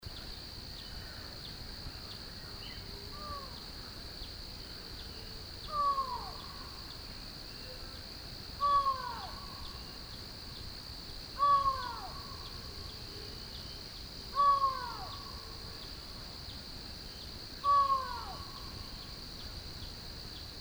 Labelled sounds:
Collared Forest Falcon (Micrastur semitorquatus)
- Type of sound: call
- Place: Tamaulipas, Rancho del Cielo, Mexico
- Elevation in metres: 1100
- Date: 1989-08-13
- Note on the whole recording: Call from immature in response to playback